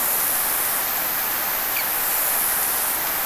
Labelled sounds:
Common Linnet (Linaria cannabina)
- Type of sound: nocturnal flight call
- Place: Saint-Vincent-sur-Jard, Vendée, Pays de la Loire, France
- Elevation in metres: 10
- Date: 2020-08-17 02:55